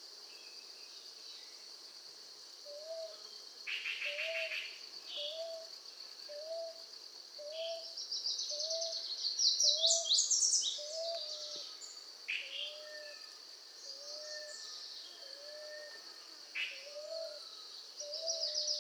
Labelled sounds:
Common Ground Dove (Columbina passerina)
- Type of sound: song